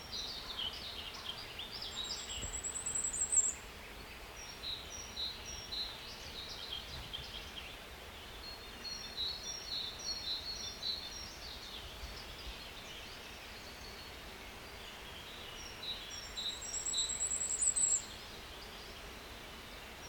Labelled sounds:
Common Firecrest (Regulus ignicapilla)
- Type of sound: song
- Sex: male
- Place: Bagnolo San Vito, Provincia di Mantova, Lombardia, Italy
- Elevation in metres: 20
- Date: 2021-05-30 09:30
- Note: Portion of a song of greater duration